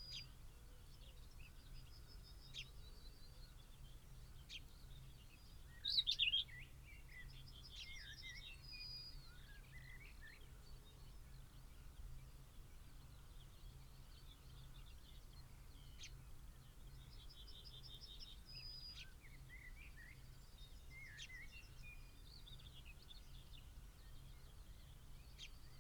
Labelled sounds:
Common Whitethroat (Curruca communis)
- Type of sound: song